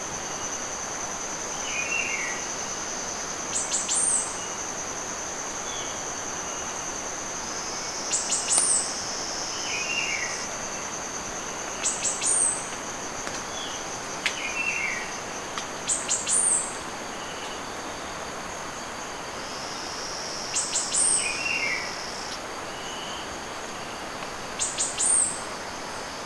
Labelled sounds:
Black-and-gold Tanager (Bangsia melanochlamys)
- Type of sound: song